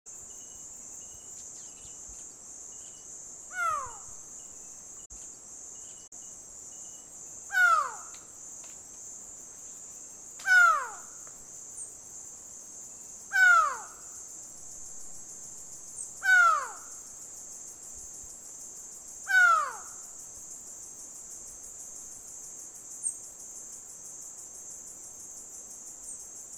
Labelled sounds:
Collared Forest Falcon (Micrastur semitorquatus)
- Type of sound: call
- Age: adult
- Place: PN Iguacu, Parana state, Brazil
- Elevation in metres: 220
- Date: 2020-01-10 18:46